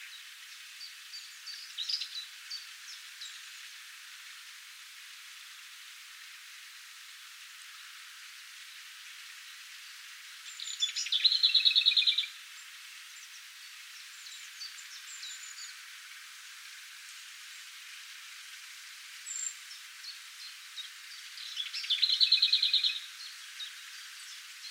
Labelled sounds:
Lesser Whitethroat (Curruca curruca)
- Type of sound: song